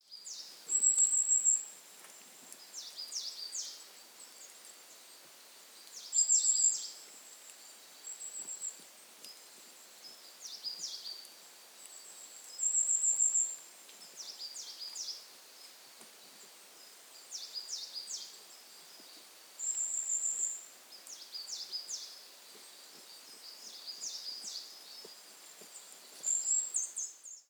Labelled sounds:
Goldcrest (Regulus regulus)
- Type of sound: call
- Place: Pozantı, Adana, Turkey
- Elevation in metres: 1800
- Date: 2020-12-16 17:10